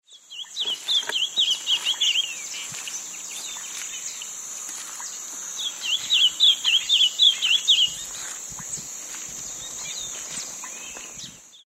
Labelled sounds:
Olive-crowned Yellowthroat (Geothlypis semiflava)
- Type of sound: song
- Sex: male
- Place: Sendero Ecológico Guásimo, La Virginia, Risaralda, Colombia
- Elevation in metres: 1000
- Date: 2020-01-26 10:00